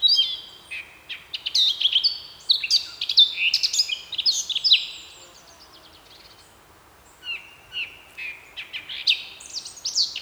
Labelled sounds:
Eurasian Blackcap (Sylvia atricapilla)
- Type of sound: song